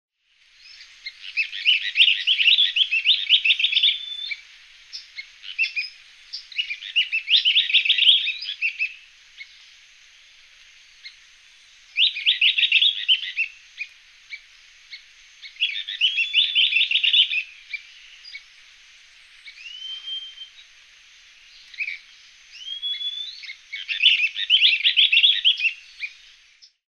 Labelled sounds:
Sooty-headed Tyrannulet (Phyllomyias griseiceps)
- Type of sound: duet
- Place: Casa Maria, Carabobo, Venezuela
- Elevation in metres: 700
- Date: 2003-07-22 08:30
- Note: ID certainty 100%. (Archiv. tape 171 side A track 33 seq. A)